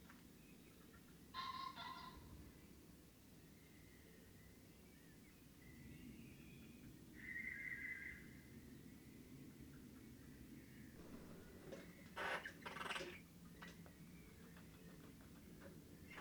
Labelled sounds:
Western Barn Owl (Tyto alba)